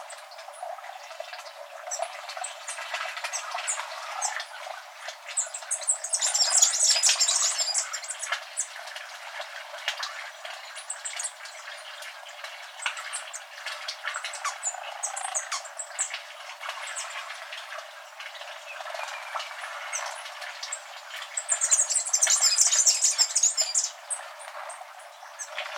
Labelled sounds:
Masked Flowerpiercer (Diglossa cyanea)
- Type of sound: song